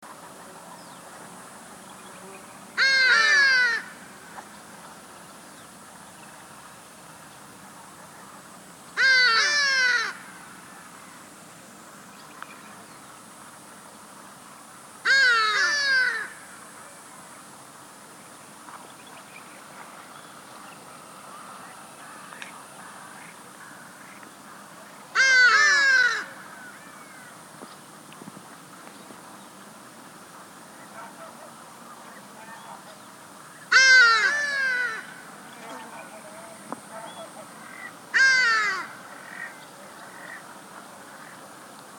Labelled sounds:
Hadada Ibis (Bostrychia hagedash)
- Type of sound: call
- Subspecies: hagedash
- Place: Benfontijn Gamereserve, Lejweleputswa, Free State, South Africa
- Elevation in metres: 1200
- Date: 2013-01-06